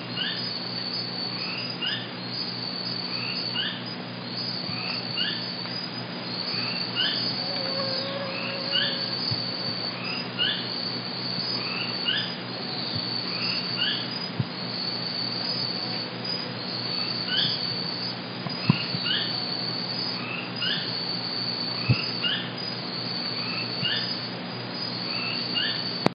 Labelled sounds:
Chestnut-throated Spinetail (Synallaxis cherriei)
- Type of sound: call